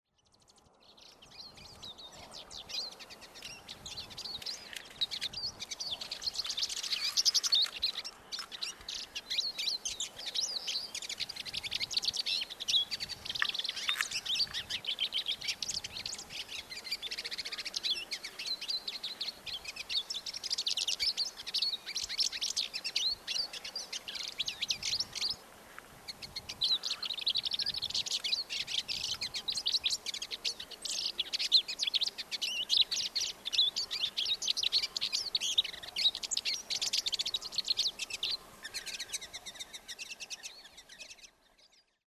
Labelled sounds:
Black-chinned Siskin (Spinus barbatus)
- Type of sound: call, song
- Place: PN La Campana, Chile
- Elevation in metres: 390
- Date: 2007-09-29 15:00
- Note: Group of 6-10